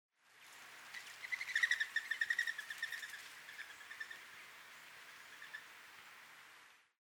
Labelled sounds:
Mourning Dove (Zenaida macroura)
- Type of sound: wing noise
- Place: Lori Wilson Park, Cocoa Beach, Brevard County, Florida, United States
- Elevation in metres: 0
- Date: 2014-04-23 11:27